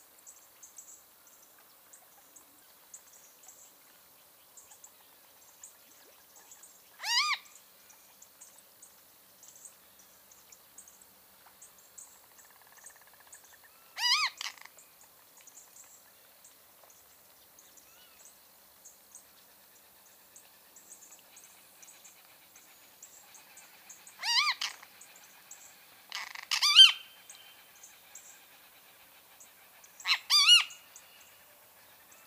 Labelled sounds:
Great Kiskadee (Pitangus sulphuratus)
- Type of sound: call